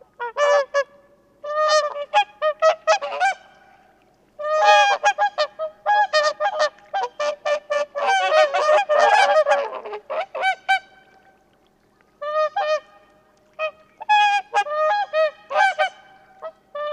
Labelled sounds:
Whooper Swan (Cygnus cygnus)